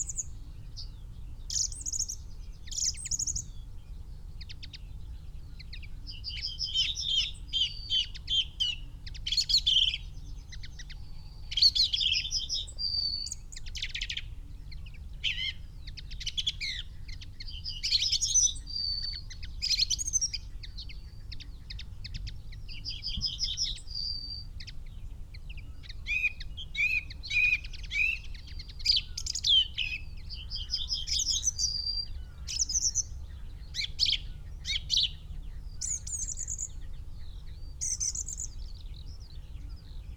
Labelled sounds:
Song Thrush (Turdus philomelos)
- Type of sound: song